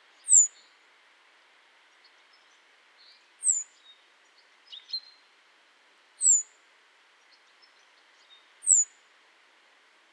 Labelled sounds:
Cirl Bunting (Emberiza cirlus)